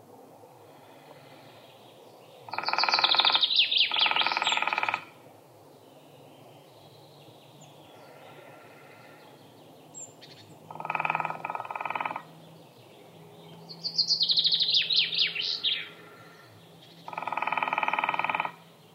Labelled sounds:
Lesser Spotted Woodpecker (Dryobates minor)
- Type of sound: drumming